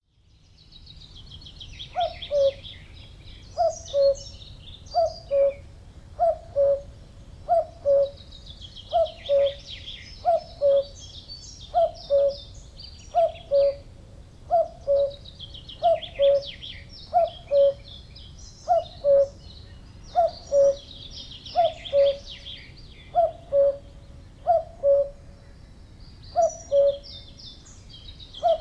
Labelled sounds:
Common Cuckoo (Cuculus canorus)
- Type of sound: song
- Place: Kaitalahti, Espoo, Uusimaa, Finland
- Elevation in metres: 10
- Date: 2014-05-20 10:30